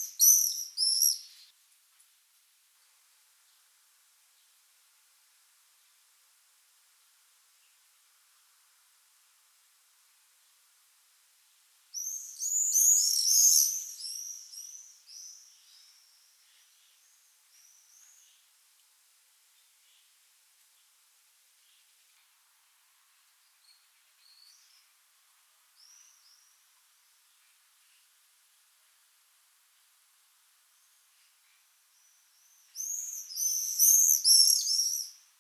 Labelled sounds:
Common Swift (Apus apus)
- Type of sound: song